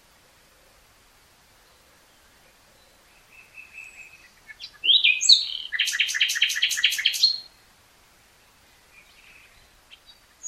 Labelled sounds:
Common Nightingale (Luscinia megarhynchos)
- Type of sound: song